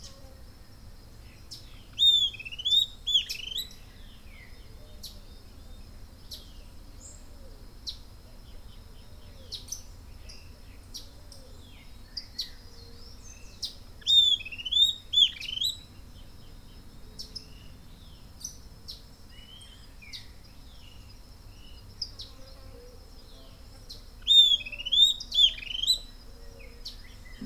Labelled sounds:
Southern Antpipit (Corythopis delalandi)
- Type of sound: song
- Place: Botucatu, São Paulo, Brazil
- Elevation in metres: 850
- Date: 2018-08-30 08:30